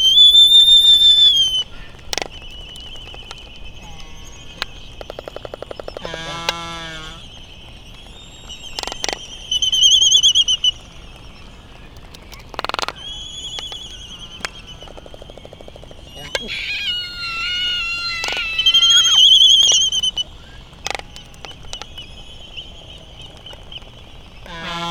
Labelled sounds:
Laysan Albatross (Phoebastria immutabilis)